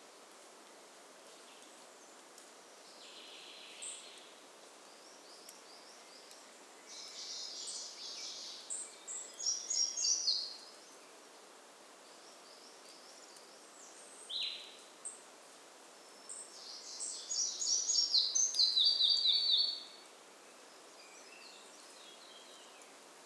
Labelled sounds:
Red-breasted Flycatcher (Ficedula parva)
- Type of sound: song